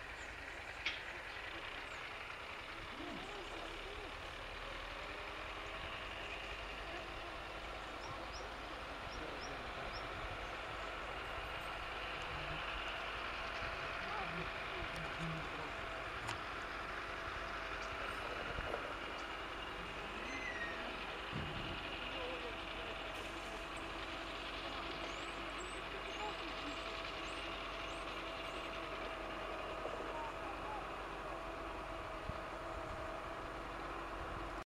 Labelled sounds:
Black Redstart (Phoenicurus ochruros)
- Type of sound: song